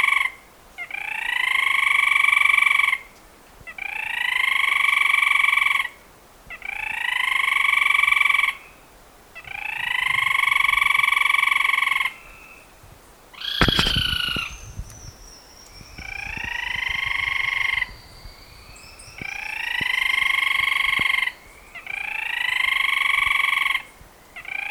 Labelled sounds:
Pale-bellied Tapaculo (Scytalopus griseicollis)